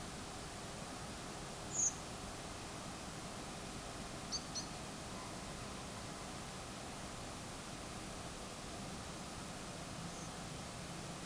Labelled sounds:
Common Blackbird (Turdus merula)
- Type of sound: alarm call, call, nocturnal flight call
- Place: Rochefort, Charente-Maritime, Nouvelle-Aquitaine, France
- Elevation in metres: 10
- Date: 2023-11-25 00:30